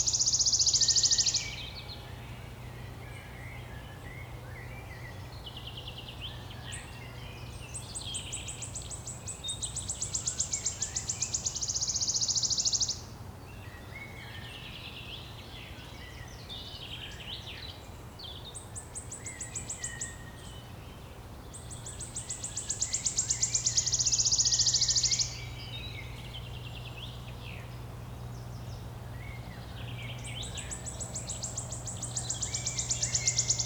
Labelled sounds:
Wood Warbler (Phylloscopus sibilatrix)
- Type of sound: song